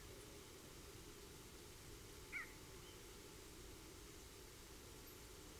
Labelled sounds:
Little Bittern (Ixobrychus minutus)
- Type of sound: nocturnal flight call
- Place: Guerfand, Saône-et-Loire, Bourgogne-Franche-Comté, France
- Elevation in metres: 200
- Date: 2021-10-13 23:00